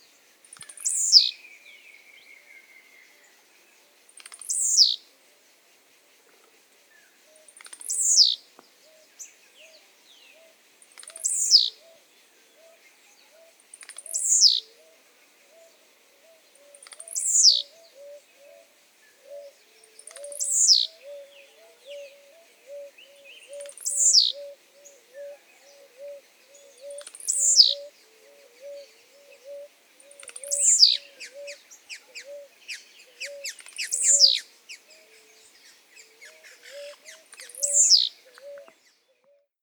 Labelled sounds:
Blue-black Grassquit (Volatinia jacarina)
- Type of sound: song
- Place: Mana Dulce, Cundinamarca, Colombia
- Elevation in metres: 380
- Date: 2020-04-05 08:30